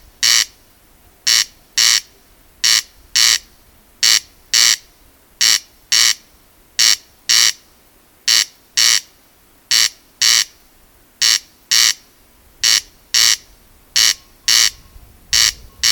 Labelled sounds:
Corn Crake (Crex crex)
- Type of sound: song